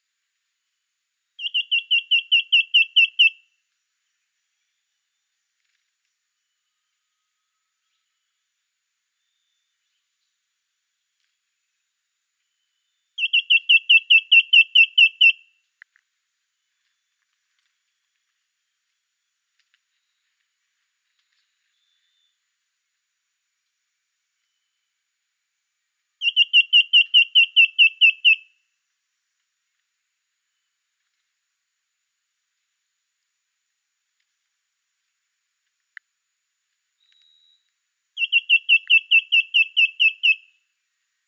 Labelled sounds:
Allpahuayo Antbird (Percnostola arenarum)
- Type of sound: song
- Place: Allpahuayo-Mishana Reserve, Loreto, Peru
- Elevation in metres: 130
- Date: 2015-05-29 08:00